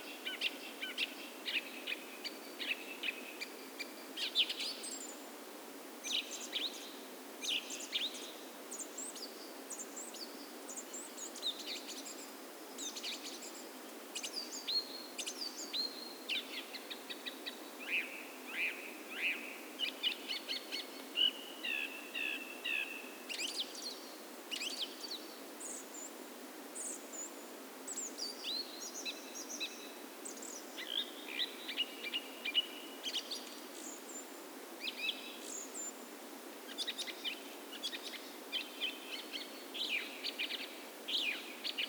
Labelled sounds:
Song Thrush (Turdus philomelos)
- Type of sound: song